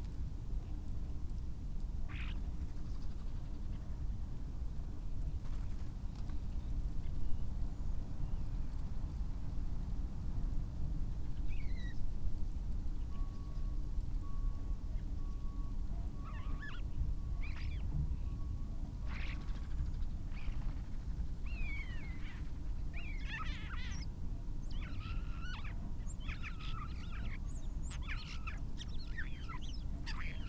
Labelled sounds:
Common Starling (Sturnus vulgaris)